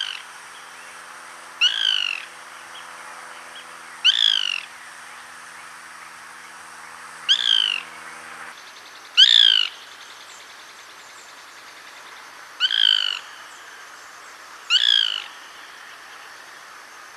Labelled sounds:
White Woodpecker (Melanerpes candidus)